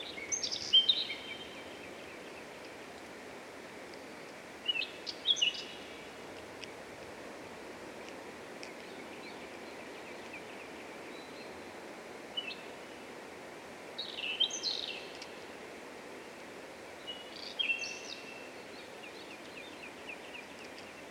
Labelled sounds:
Whinchat (Saxicola rubetra)
- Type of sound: song